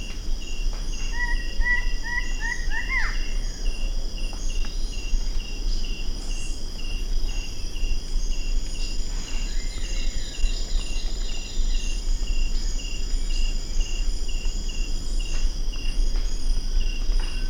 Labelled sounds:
Mouse-colored Antshrike (Thamnophilus murinus)
- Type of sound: song